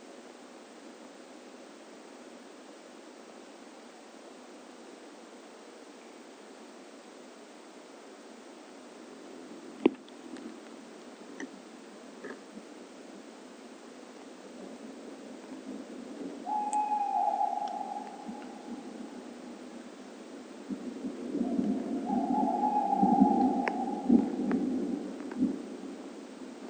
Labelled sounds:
Tawny Owl (Strix aluco)
- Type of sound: call